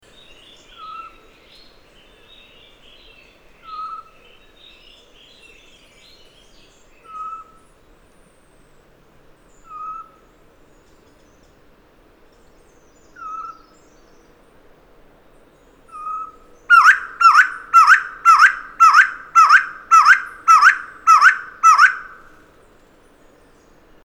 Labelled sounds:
Spotted Wood Quail (Odontophorus guttatus)
- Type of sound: call, song
- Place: Parque Nacional Tapanti, La Esperanza entrance, Cartago, Costa Rica
- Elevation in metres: 2600
- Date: 2011-02-09 06:30
- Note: in response to playback of XC72485; calls and song from a single bird. This progression of quiet calls getting louder and then breaking out into the very loud raucous series was heard a couple of times from this bird in response to playback